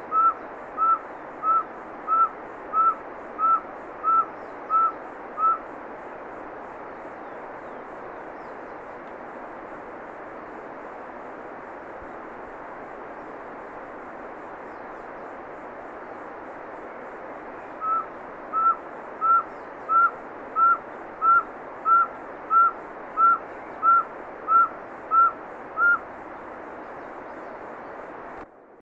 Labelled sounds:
Yungas Pygmy Owl (Glaucidium bolivianum)
- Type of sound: song